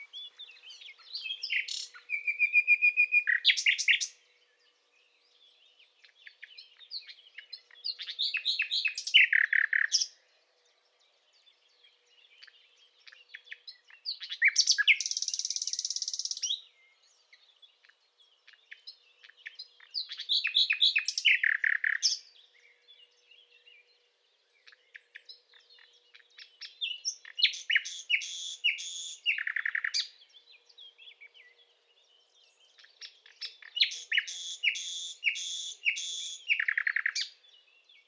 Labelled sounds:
Common Nightingale (Luscinia megarhynchos)
- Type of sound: song
- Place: Davron, Yvelines, Île-de-France, France
- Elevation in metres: 110
- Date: 2020-04-25 07:00